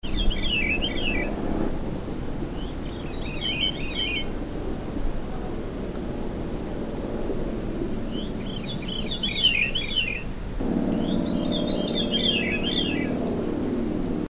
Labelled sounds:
Veery (Catharus fuscescens)
- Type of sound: song
- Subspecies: fuscescens
- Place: Cherohala Skyway, Huckleberry Knob, Nantahala National Forest, North Carolina, United States
- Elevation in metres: 1650
- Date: 2011-05-29
- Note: Cut out a bit with the motorcycle passing